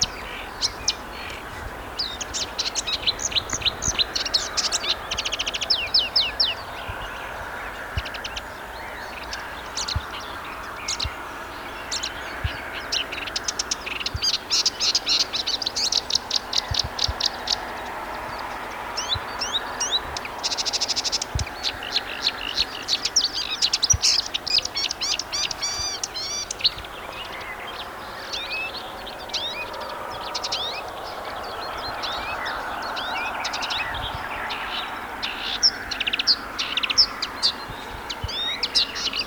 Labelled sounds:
Marsh Warbler (Acrocephalus palustris)
- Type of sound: song
- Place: Gedser, Kroghage, Denmark
- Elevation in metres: 4
- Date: 2014-06-25 06:36